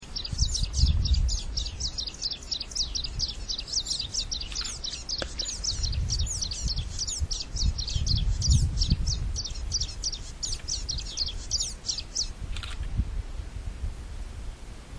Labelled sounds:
Long-tailed Reed Finch (Donacospiza albifrons)
- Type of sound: duet, song
- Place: Banhado do Maçarico, Rio Grande, Rio Grande do Sul, Brazil
- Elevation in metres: 9
- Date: 2012-06-02 08:00
- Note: After playback; in sawgrass wetland